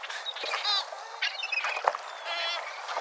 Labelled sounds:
Great Shearwater (Ardenna gravis)
- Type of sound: call
- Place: Baie d'Audierne, France
- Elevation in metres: 0
- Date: 2023-09-03 13:00
- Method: in the hand